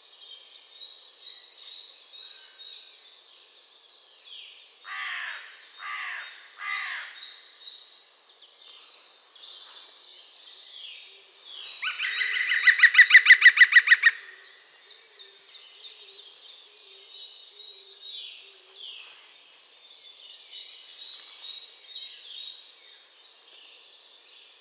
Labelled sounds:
European Green Woodpecker (Picus viridis)
- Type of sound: song